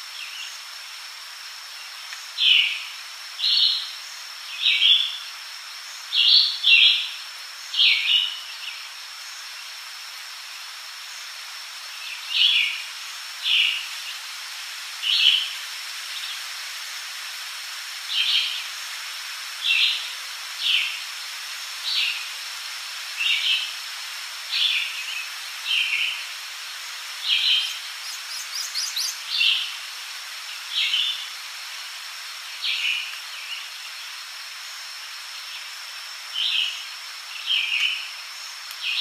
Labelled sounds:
Red-eyed Vireo (Vireo olivaceus)
- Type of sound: song